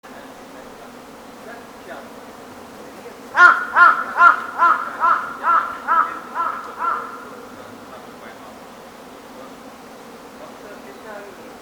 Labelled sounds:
Large-billed Crow (Corvus macrorhynchos)
- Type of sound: call
- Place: Linevichi, gorod Ussuriysk, Primorskiy kray, Russian Federation
- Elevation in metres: 120
- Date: 2015-06-20 11:00